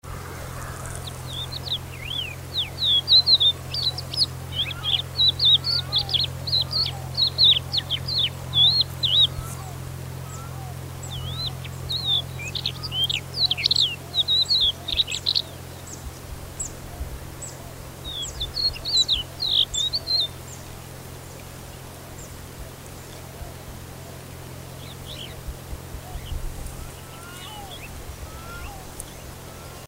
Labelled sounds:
Crested Lark (Galerida cristata)
- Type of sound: song
- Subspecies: cristata
- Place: Etang de Gruissan, Gruissan, Languedoc-Rousillon, France
- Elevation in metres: 0
- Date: 2011-05-12
- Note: Singing from a low bush next to the etang